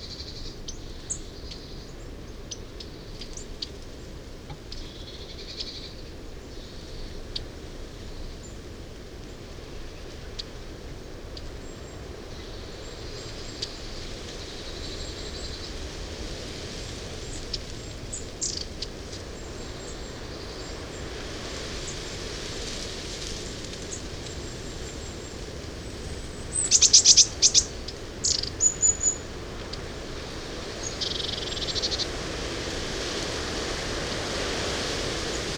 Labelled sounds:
Eurasian Blue Tit (Cyanistes caeruleus)
- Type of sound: song